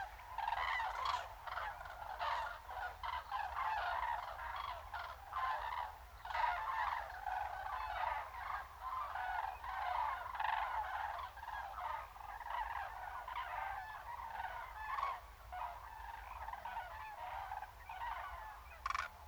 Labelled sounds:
Common Crane (Grus grus)
- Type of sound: flight call